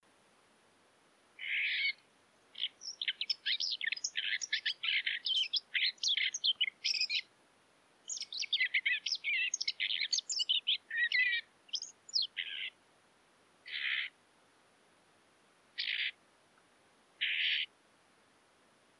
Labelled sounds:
Red-backed Shrike (Lanius collurio)
- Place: Ombrée d'Anjou, Maine-et-Loire, Pays de la Loire, France
- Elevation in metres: 80
- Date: 2020-08-12 17:00